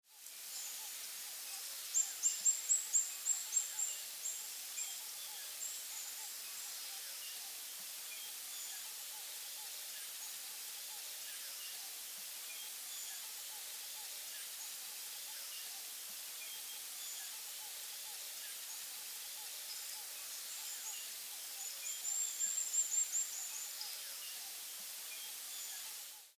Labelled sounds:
African Shrike-flycatcher (Megabyas flammulatus)
- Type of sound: flight call
- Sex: male
- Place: Budongo Forest, Uganda
- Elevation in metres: 1100
- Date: 2015-03-13 07:54